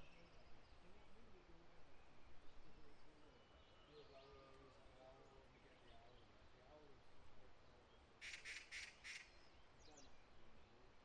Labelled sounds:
Black-rumped Magpie (Pica bottanensis)
- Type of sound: call